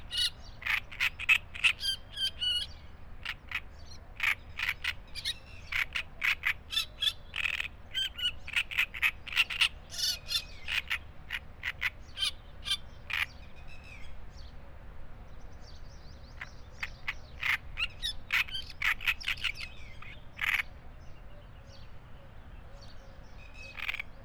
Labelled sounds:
Great Reed Warbler (Acrocephalus arundinaceus)
- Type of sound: song